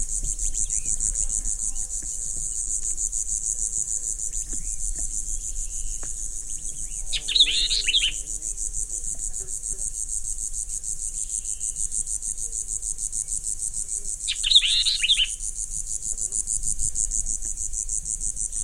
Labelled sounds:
White-eyed Vireo (Vireo griseus)
- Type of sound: song
- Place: General Bravo, Nuevo León, Mexico
- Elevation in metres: 260
- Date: 2017-07-17 10:00